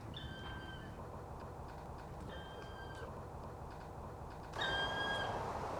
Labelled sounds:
Black Woodpecker (Dryocopus martius)
- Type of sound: call
- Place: Saint-Pair-sur-Mer, Manche, Normandie, France
- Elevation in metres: 20
- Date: 2021-02-25 12:00